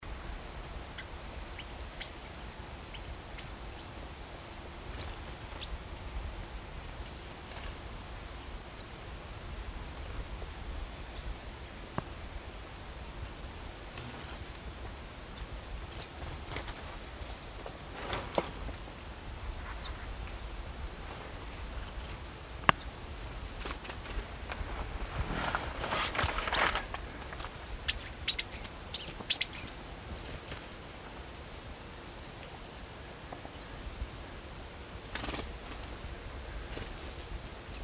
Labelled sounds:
Lacrimose Mountain Tanager (Anisognathus lacrymosus)
- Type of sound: call, song
- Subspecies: caerulescens
- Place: Zamora-Chinchipe: camp on Ventanilla-Christopher Parson trail, Reserva Tapichalaca, Ecuador
- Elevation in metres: 2650
- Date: 2005-09-08 18:00